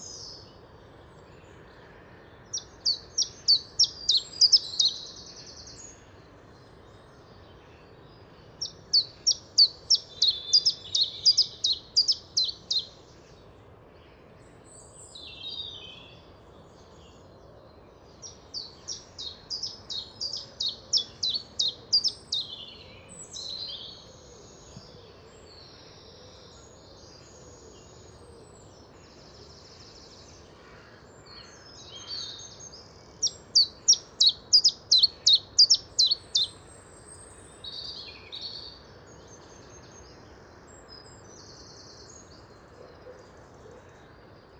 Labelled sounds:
Common Chiffchaff (Phylloscopus collybita)
- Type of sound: song
- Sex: male
- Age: adult
- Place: Great Britain (near Saint Mellons), Cardiff, Wales, United Kingdom
- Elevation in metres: 10
- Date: 2024-03-24 08:26